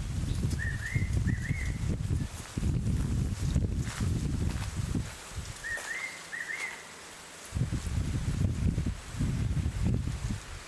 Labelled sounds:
Fairy Pitta (Pitta nympha)
- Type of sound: song